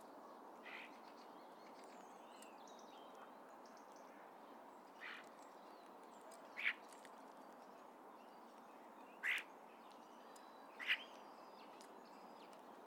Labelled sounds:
Common Starling (Sturnus vulgaris)
- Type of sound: call